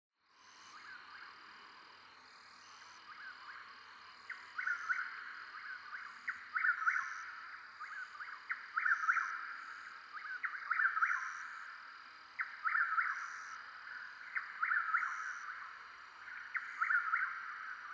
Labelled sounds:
Chuck-will's-widow (Antrostomus carolinensis)
- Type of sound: song
- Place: western Apalachicola National Forest, Florida, United States
- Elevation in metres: 20
- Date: 2012-04-14 19:58